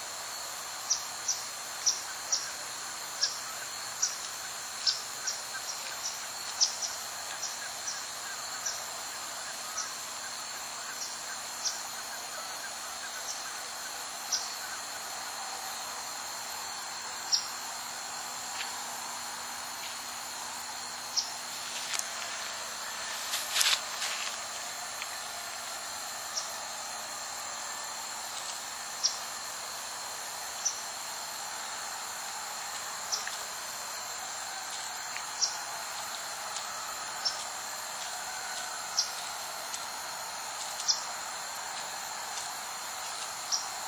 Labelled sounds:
Swamp Sparrow (Melospiza georgiana)
- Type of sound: call